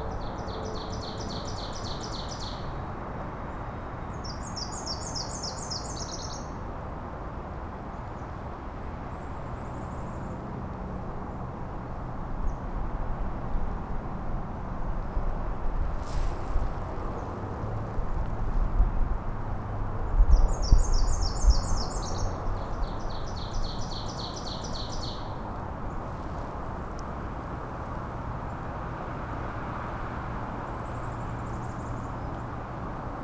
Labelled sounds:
Nashville Warbler (Leiothlypis ruficapilla)
- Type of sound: song